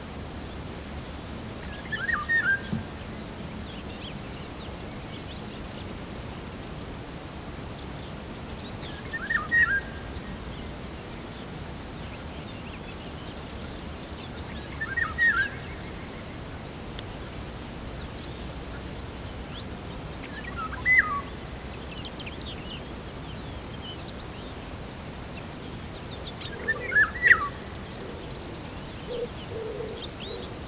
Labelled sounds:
Eurasian Golden Oriole (Oriolus oriolus)
- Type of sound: song
- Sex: male
- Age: adult
- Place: Vila Nova de Cacela, Vila Real de Santo António, Faro, Portugal
- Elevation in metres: 50
- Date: 2020-04-23 08:00